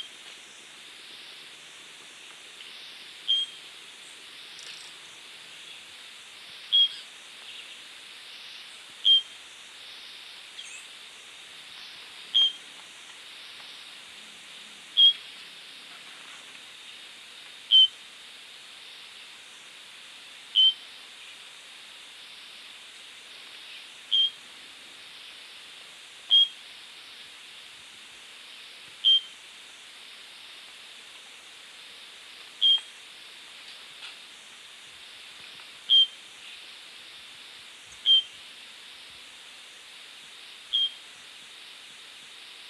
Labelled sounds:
Fiery-capped Manakin (Machaeropterus pyrocephalus)
- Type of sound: song